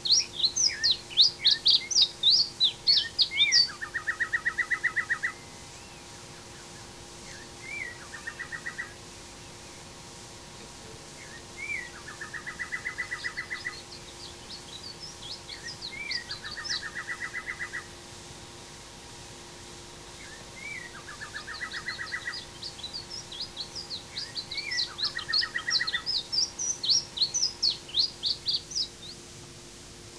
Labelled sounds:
Peruvian Wren (Cinnycerthia peruana)
- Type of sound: song and calls of group